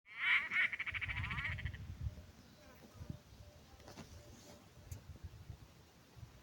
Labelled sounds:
Broad-billed Roller (Eurystomus glaucurus)
- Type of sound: begging call
- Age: adult
- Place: Tumu, Sissala West, Upper West Region, Ghana
- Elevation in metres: 320
- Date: 2022-05-18 09:30